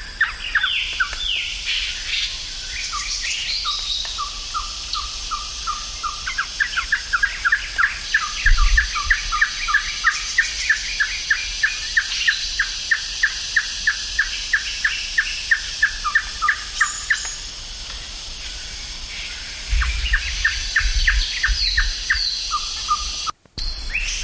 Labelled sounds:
Grey-cheeked Tit-Babbler (Mixornis flavicollis)